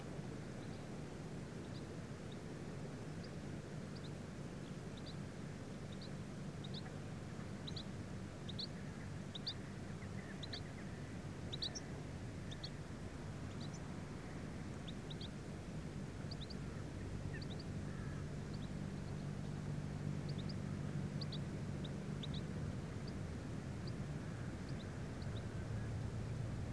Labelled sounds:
European Goldfinch (Carduelis carduelis)
- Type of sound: flight call
- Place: Barleycove, County Cork, Ireland
- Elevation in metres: 0
- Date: 2022-11-03 07:00